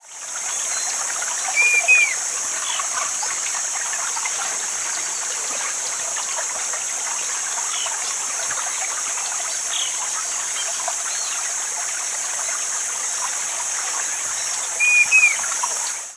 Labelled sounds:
Yellow-crowned Tyrannulet (Tyrannulus elatus)
- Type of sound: song
- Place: Route de Guatemala (Kourou), French Guiana
- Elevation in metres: 10
- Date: 2020-07-31 17:30